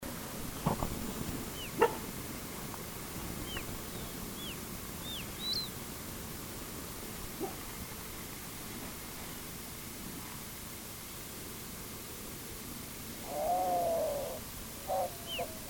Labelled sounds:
Grey Monjita (Nengetus cinereus)
- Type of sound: call, song
- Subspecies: pepoaza
- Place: Estancia El Potrero (seccion Sur), Gualeguaychu, Entre Rios, Argentina
- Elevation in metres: 49
- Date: 2008-05-08
- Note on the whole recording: Bird in an antenna top